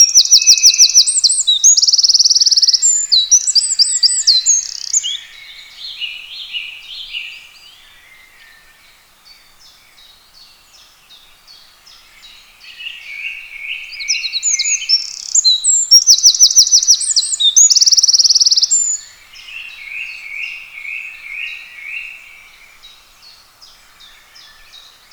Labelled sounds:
Eurasian Wren (Troglodytes troglodytes)
- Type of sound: song